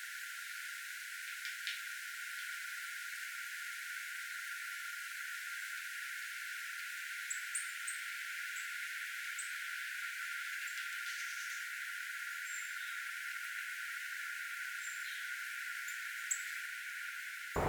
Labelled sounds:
Eurasian Nuthatch (Sitta europaea)
- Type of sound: splits wood nut (córylus avellána) on oak crust